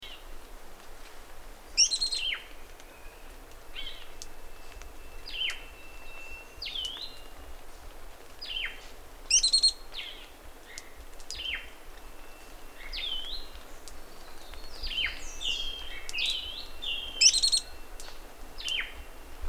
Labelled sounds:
Serra do Mar Tyrannulet (Phylloscartes difficilis)
- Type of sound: song
- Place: Itatiaia National Park - highlands, Brazil
- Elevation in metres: 2000
- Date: 2017-05-18 08:00